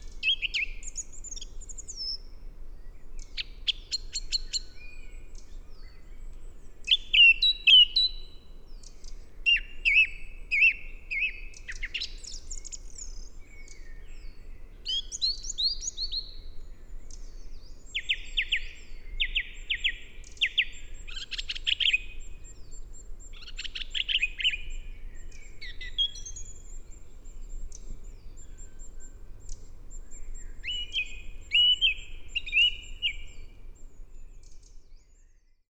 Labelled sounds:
Song Thrush (Turdus philomelos)
- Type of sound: song